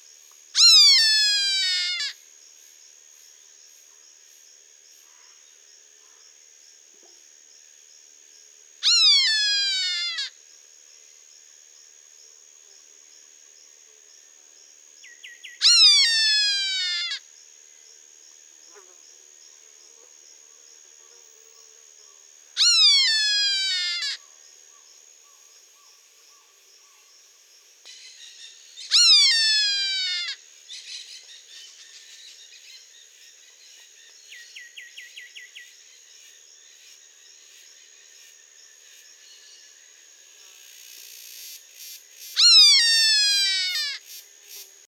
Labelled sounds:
Slender-billed Kite (Helicolestes hamatus)
- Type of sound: call